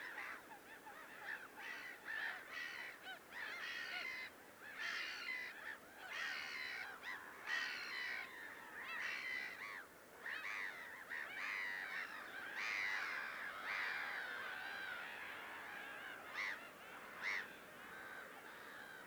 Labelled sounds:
Black-headed Gull (Chroicocephalus ridibundus)